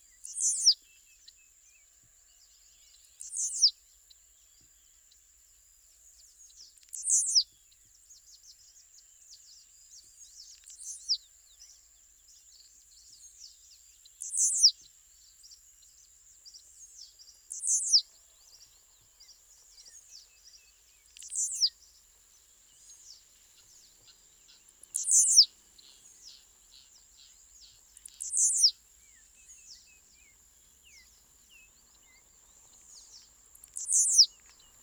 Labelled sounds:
Blue-black Grassquit (Volatinia jacarina)
- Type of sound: begging call, song
- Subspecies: splendens
- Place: La Odisea, Carmen, Campeche, Mexico
- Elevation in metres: 10
- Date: 2023-08-20 08:25